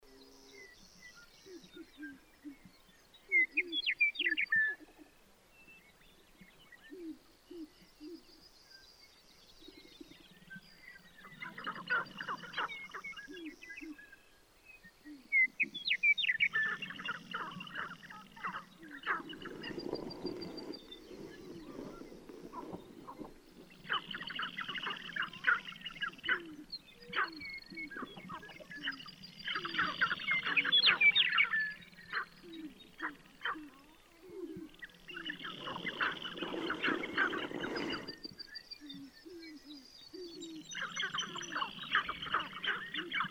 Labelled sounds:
Sharp-tailed Grouse (Tympanuchus phasianellus)
- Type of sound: lek display
- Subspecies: jamesi
- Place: Old Post No. 43 (near Fir Mountain), Division No. 3, Saskatchewan, Canada
- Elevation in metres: 850
- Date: 2014-06-08 05:34
- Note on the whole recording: third recording of this lek, involving about 33 birds, on a level area on a small ridge in prairie hills a couple of short sections deleted (intervals shortened)